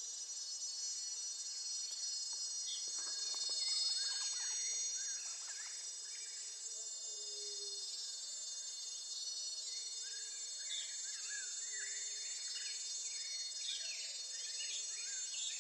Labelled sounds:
Canyon Wren (Catherpes mexicanus)